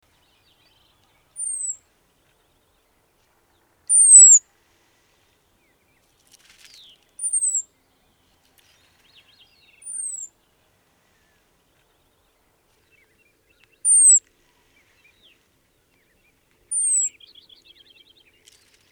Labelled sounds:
Grey-cheeked Thrush (Catharus minimus)
- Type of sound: call
- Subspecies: aliciae
- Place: Snake River, Teller Highway, Nome Census Area, Alaska, United States
- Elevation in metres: 10
- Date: 2013-06-03 00:45
- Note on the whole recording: natural vocalization; 'seer' calls from one of a pair moving low through a dense willow carr surrounded by tundra. These birds seemed quite alarmed by my presence, and I suspect I was near a nest. As far as I know this represents the first recording of the 'seer' call for this species